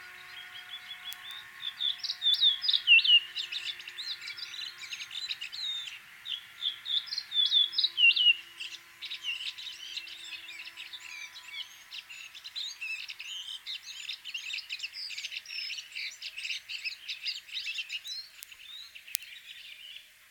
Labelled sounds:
Redwing (Turdus iliacus)
- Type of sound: call, song
- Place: Gmina Goniądz (near Mierkienniki), moniecki, podlaskie, Poland
- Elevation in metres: 110
- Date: 2019-03-30 18:15
- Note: in reeds, sleeping place